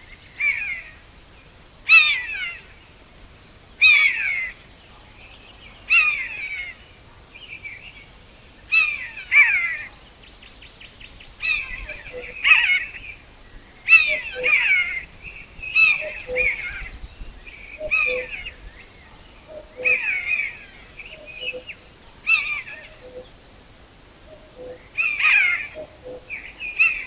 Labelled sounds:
Common Buzzard (Buteo buteo)
- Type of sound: flight call